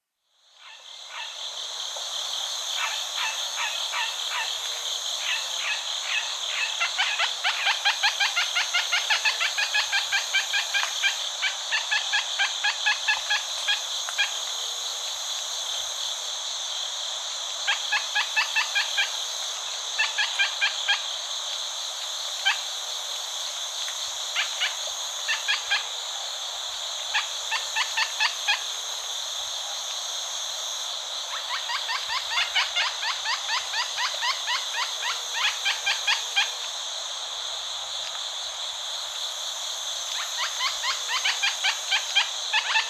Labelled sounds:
Sulphur-bellied Tyrant-Manakin (Neopelma sulphureiventer)
- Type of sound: song
- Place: Quebrada Upaquihua, San Martín, Peru
- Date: 2008-01-02 09:00
- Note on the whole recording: ID certainty 100%. (Archiv. tape 525 side A track 42 seq. A)